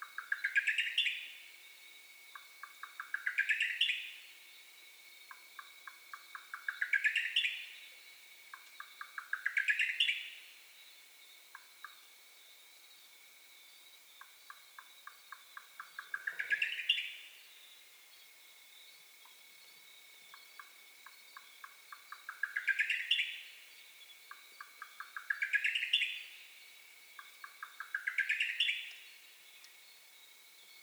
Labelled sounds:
Buff-collared Nightjar (Antrostomus ridgwayi)
- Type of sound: song